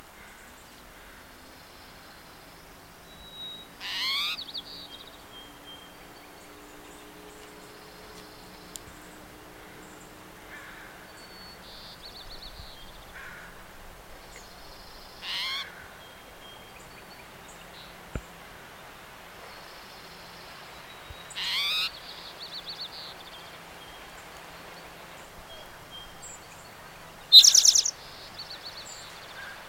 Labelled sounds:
Spotted Towhee (Pipilo maculatus)
- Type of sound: call
- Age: adult
- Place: Port Hadlock-Irondale, Jefferson County, Washington, United States
- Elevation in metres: 0
- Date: 2020-06-28 13:09
- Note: habitat small grassy peninsula adjacent to beach and river mouth. Bird in a young 10 ft pine tree